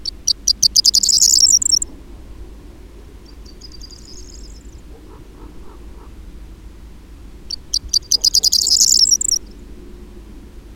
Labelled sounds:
Corn Bunting (Emberiza calandra)